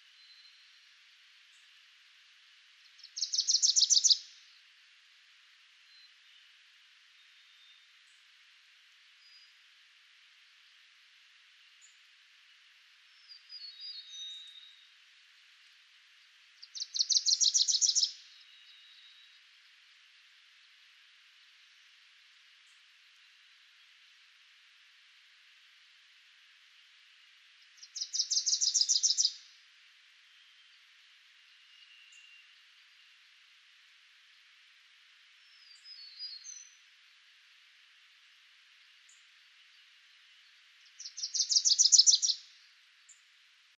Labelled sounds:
Wilson's Warbler (Cardellina pusilla)
- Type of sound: song